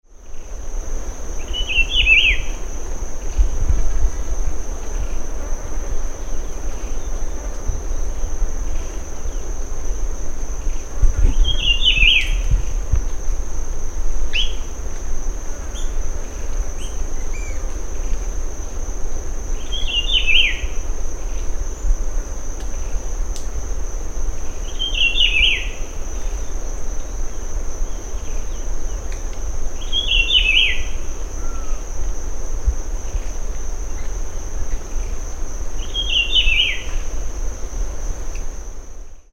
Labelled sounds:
Rufous-browed Peppershrike (Cyclarhis gujanensis)
- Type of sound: song
- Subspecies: gujanensis
- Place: Above Cirialo, Cusco, Peru
- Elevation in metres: 1400
- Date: 2009-04-01 15:00